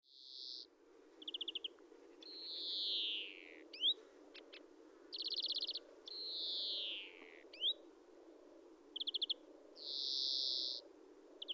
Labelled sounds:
European Greenfinch (Chloris chloris)
- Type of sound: song
- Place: Goedereede, Goeree-Overflakkee, Zuid-Holland, Netherlands
- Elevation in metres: 0
- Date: 2019-07-30 08:30